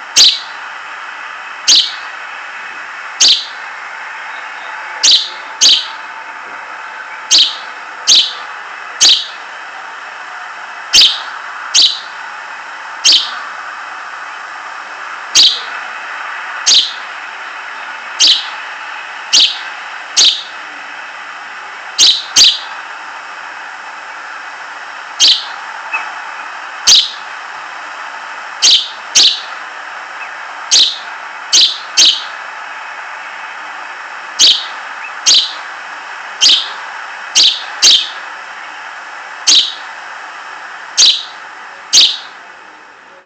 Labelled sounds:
House Sparrow (Passer domesticus)